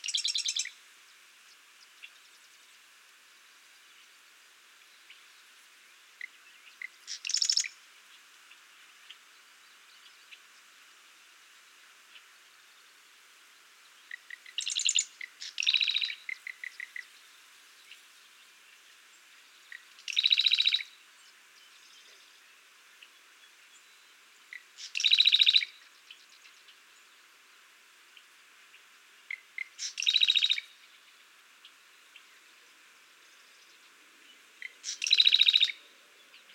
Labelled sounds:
Marsh Wren (Cistothorus palustris)
- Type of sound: song